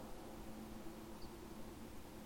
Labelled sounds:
Ortolan Bunting (Emberiza hortulana)
- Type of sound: nocturnal flight call
- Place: Salamanca city, Spain
- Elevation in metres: 800
- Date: 2020-04-23 03:30